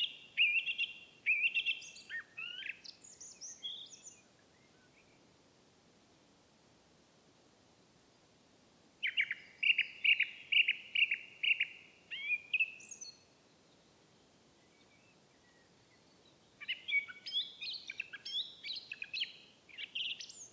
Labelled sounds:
Song Thrush (Turdus philomelos)
- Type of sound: song